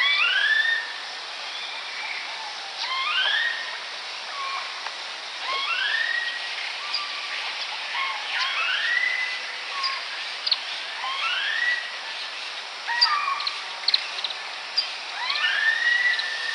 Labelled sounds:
Black-faced Cotinga (Conioptilon mcilhennyi)